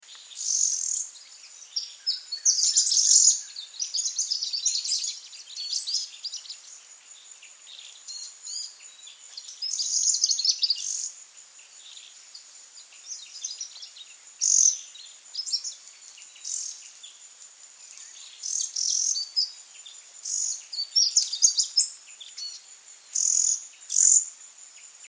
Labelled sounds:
Souimanga Sunbird (Cinnyris sovimanga)
- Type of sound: call, song
- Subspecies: sovimanga
- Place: Ampijoroa Station, Ankarafonsika NP, Mahajanga Prov., Madagascar
- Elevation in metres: 120
- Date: 2010-11-21 11:58